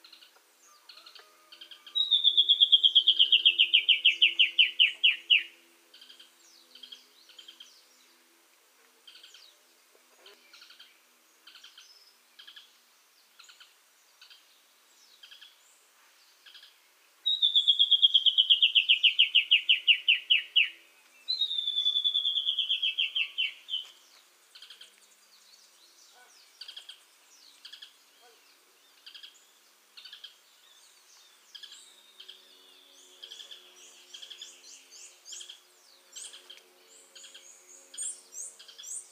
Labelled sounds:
White-bellied Antbird (Myrmeciza longipes)
- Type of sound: song